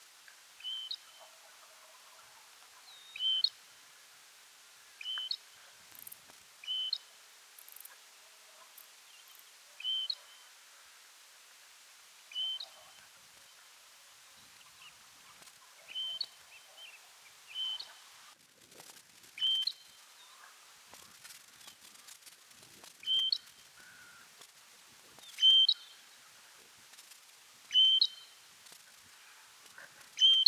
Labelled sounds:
Great Grey Shrike (Lanius excubitor)
- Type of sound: call
- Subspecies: excubitor
- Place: Har Hanegev Hatzfoni, Be'er Sheva, South District, Israel
- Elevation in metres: 300
- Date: 2016-04-17 10:36